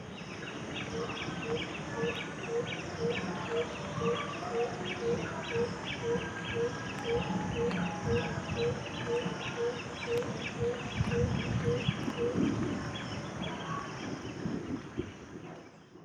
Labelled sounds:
Hairy-breasted Barbet (Tricholaema hirsuta)
- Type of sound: song
- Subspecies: hirsuta
- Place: Aburi, Akuapim North, Eastern Region, Ghana
- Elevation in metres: 460
- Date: 2018-06-03 12:00